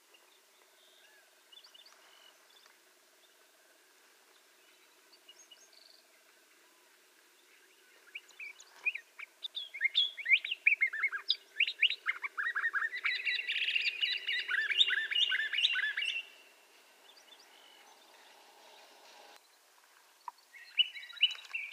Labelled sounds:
Curve-billed Thrasher (Toxostoma curvirostre)